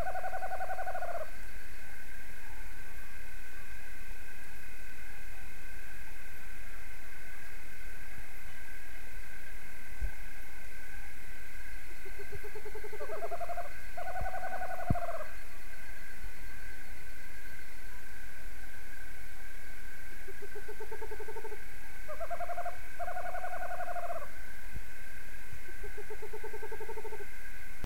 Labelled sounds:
Western Screech Owl (Megascops kennicottii)
- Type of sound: song